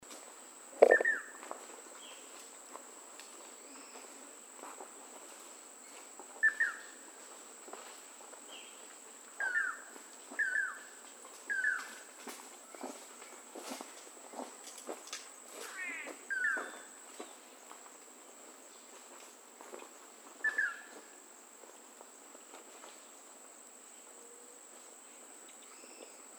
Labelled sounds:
Lance-tailed Manakin (Chiroxiphia lanceolata)
- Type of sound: call
- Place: Venezuela Hato Pinero, Bosque Mataje, Cojedes, Venezuela
- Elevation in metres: 70
- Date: 2008-01-26 13:05